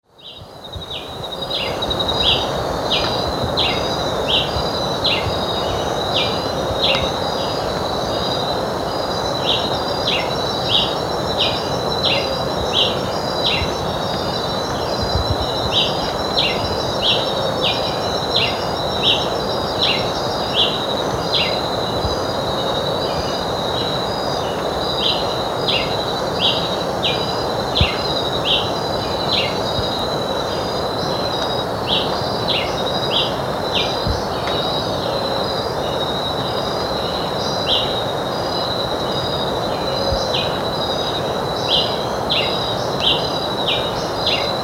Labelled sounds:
White-lined Tanager (Tachyphonus rufus)
- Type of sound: dawn song
- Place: Morona-Santiago: e-slope Cord. de Cutucú: Uuntsuants, Ecuador
- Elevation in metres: 520
- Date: 2002-02-02